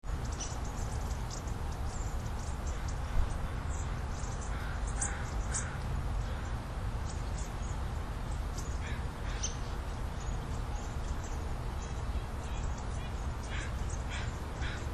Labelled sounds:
American Bushtit (Psaltriparus minimus)
- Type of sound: call
- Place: Dunn Ave, Victoria, BC, Canada
- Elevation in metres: 50
- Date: 2010-12-01 15:30